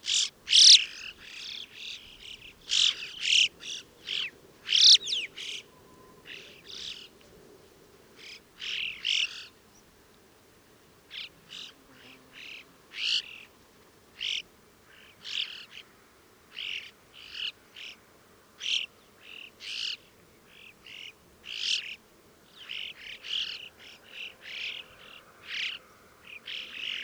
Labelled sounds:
Alpine Chough (Pyrrhocorax graculus)
- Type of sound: call